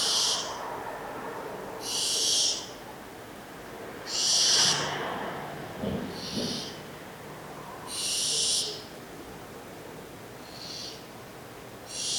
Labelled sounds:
Western Barn Owl (Tyto alba)